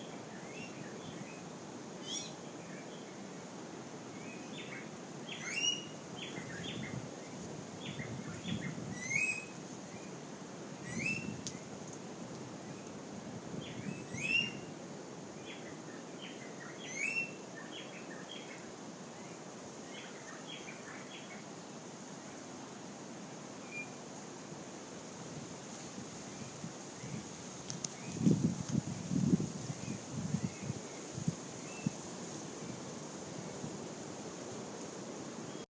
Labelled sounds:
Samoan Starling (Aplonis atrifusca)
- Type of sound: call